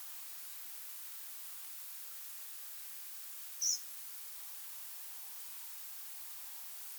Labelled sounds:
European Pied Flycatcher (Ficedula hypoleuca)
- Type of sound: flight call, nocturnal flight call
- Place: Ida Gerhard, Netherlands
- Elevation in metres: 10
- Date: 2021-08-11 01:48